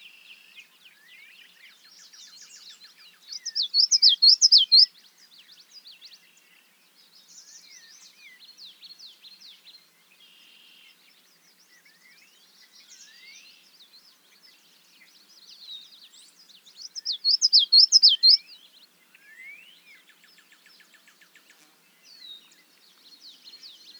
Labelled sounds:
Common Yellowthroat (Geothlypis trichas)
- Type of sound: song